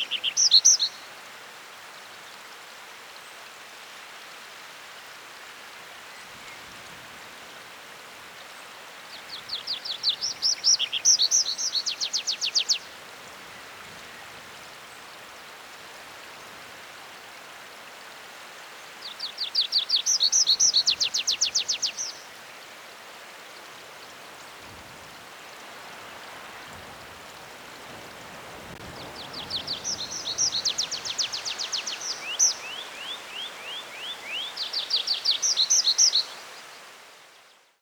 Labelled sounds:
Tree Pipit (Anthus trivialis)
- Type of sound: song